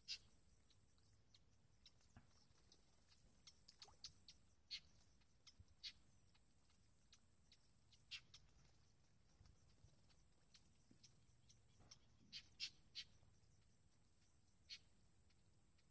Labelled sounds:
Black-headed Weaver (Ploceus melanocephalus)